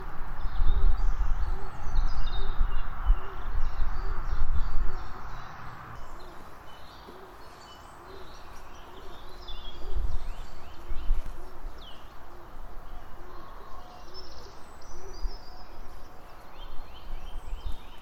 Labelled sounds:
Stock Dove (Columba oenas)
- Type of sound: song
- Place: Peine (near Edemissen), Niedersachsen, Germany
- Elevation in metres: 60
- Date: 2021-04-19 07:30